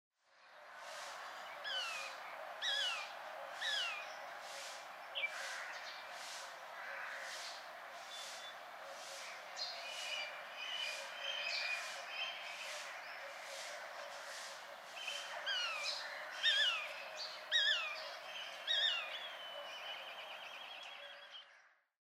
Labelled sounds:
Shikra (Accipiter badius)
- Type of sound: call
- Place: Jodhpur, Jodhpur, Rajasthan, India
- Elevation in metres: 220
- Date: 2019-02-24 07:45